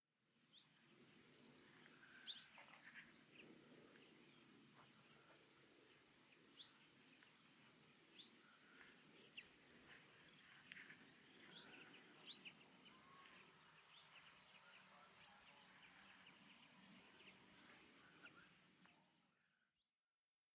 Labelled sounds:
Hawfinch (Coccothraustes coccothraustes)
- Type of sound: flight call
- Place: Gänsbrunnen, Thal District, Canton of Solothurn, Switzerland
- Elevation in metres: 950
- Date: 2014-10-03 08:32